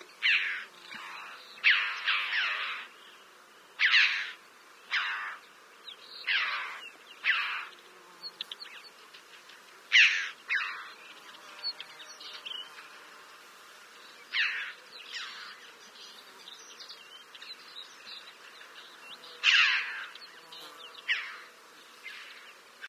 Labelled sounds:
Red-billed Chough (Pyrrhocorax pyrrhocorax)
- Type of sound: call